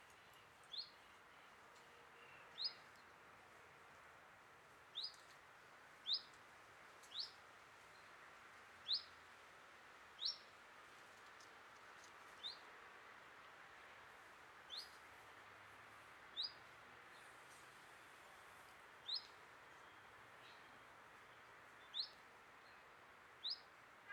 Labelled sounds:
Common Chiffchaff (Phylloscopus collybita)
- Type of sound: call
- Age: adult
- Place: Athens National Garden (near Athina), Attica, Decentralized Administration of Attica, Greece
- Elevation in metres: 90
- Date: 2024-01-26 16:13